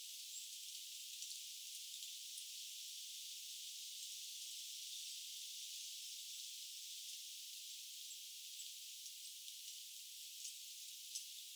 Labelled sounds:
Goldcrest (Regulus regulus)
- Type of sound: call